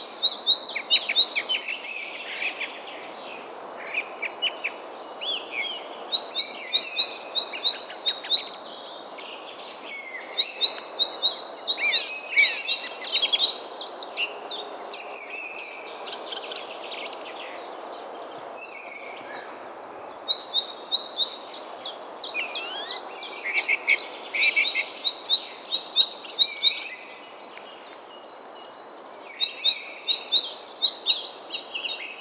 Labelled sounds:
Great Tit (Parus major)
- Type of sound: song